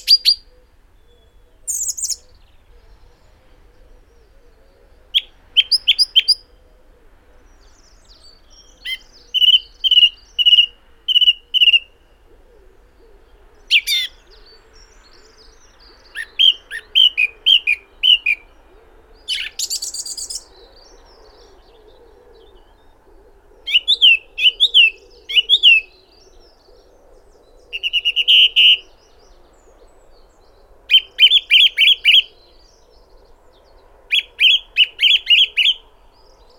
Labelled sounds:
Song Thrush (Turdus philomelos)
- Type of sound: song